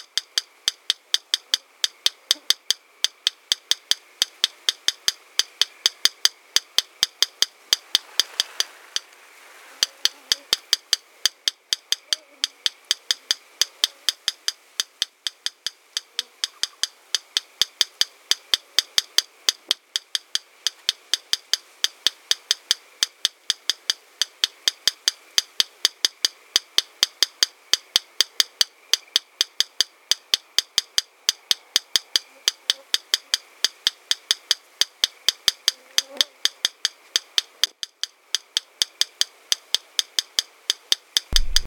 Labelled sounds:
Yellow Rail (Coturnicops noveboracensis)
- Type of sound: song